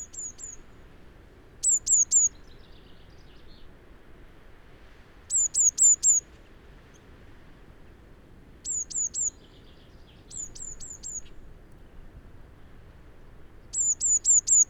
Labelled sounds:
Eurasian Blue Tit (Cyanistes caeruleus)
- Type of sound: call